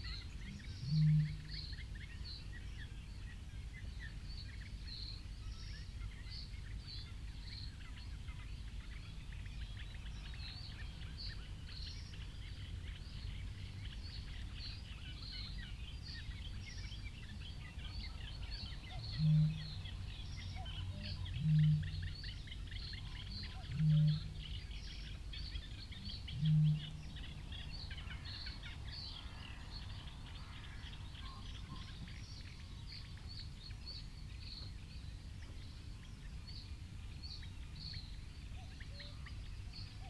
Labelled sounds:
Eurasian Bittern (Botaurus stellaris)
- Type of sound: song